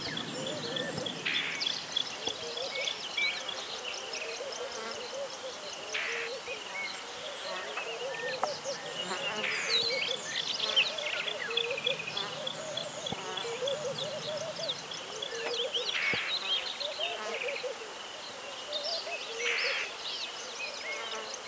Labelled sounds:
Common Whitethroat (Curruca communis)
- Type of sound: alarm call
- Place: JB Marks Local Municipality (near Buffelsvallei), Southern DC, North West, South Africa
- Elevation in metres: 1500
- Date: 2021-01-10 17:00